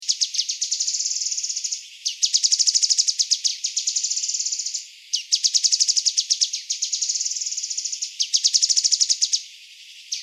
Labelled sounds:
Grey-headed Canary-flycatcher (Culicicapa ceylonensis)
- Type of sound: song
- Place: Vietnam